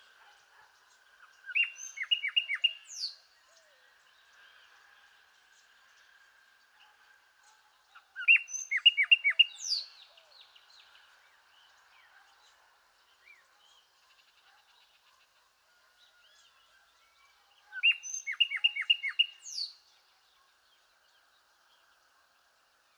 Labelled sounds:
Blue Mockingbird (Melanotis caerulescens)
- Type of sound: song
- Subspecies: caerulescens
- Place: Oaxaca, San Augustin Etla, terreno de Golf, Mexico
- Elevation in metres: 1700
- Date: 2021-02-24 07:30